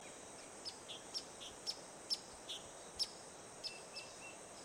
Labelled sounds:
Red-vented Malimbe (Malimbus scutatus)
- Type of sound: flight call
- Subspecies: scutatus
- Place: Palmci estate, Boubo, Sud-Bandama, Ivory Coast
- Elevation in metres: 100
- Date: 2016-09-15 17:30